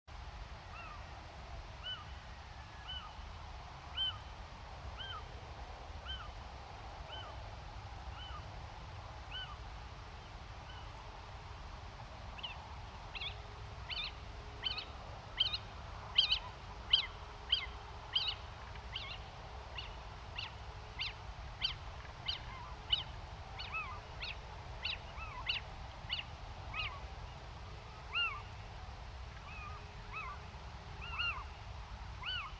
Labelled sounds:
Little Owl (Athene noctua)
- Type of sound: call
- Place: espartinas, sevilla, andalucía, Spain
- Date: 2017-03-14